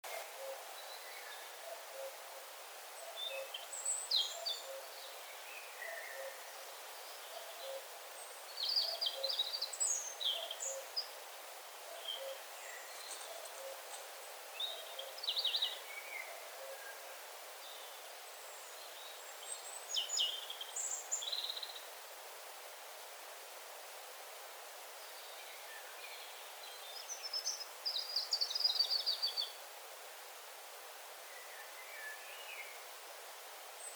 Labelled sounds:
European Robin (Erithacus rubecula)
- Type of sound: song
- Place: Siebentischwald, Augsburg, Bavarian Swabia, Bavaria -weLAGERÄ-kl.tan2, Germany
- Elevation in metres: 500
- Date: 2016-05-10 20:00
- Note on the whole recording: "subsong & song" -- in mixed forest -- sound was trapped -- this is selected European Robin now from XC349511